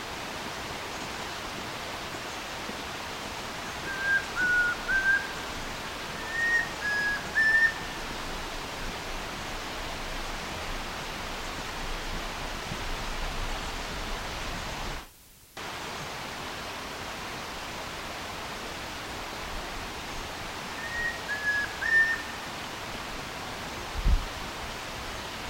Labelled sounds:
Chestnut-crowned Antpitta (Grallaria ruficapilla)
- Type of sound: song